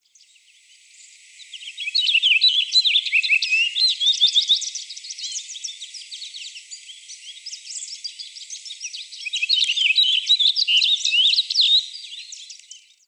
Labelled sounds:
Purple Finch (Haemorhous purpureus)
- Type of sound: song
- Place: Halifax (near Jeddore Oyster Ponds), Halifax Regional Municipality, Nova Scotia, Canada
- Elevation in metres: 10
- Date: 2006-04-17 09:00